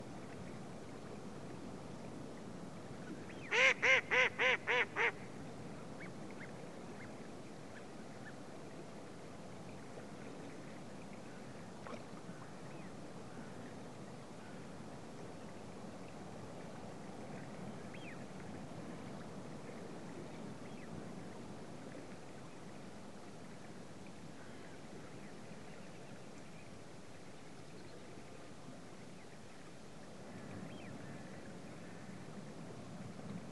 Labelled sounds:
Mallard (Anas platyrhynchos)
- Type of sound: flight call
- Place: Barleycove, County Cork, Ireland
- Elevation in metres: 0
- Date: 2022-12-09 08:00